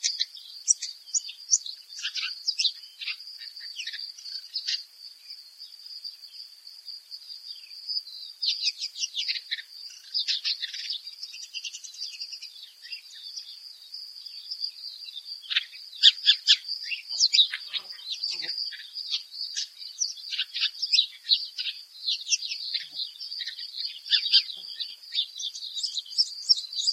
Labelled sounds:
Red-backed Shrike (Lanius collurio)
- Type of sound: song